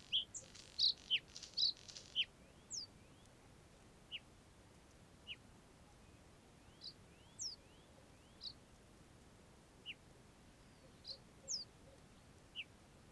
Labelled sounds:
Bluethroat (Luscinia svecica)
- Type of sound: song